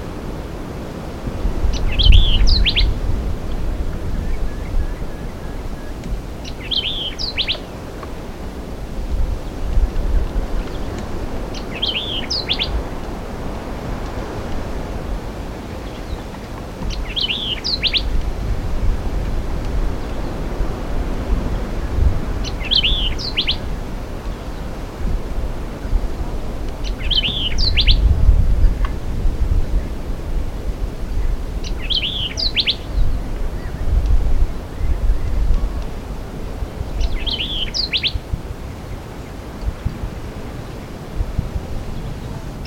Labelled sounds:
White-eyed Vireo (Vireo griseus)
- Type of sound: song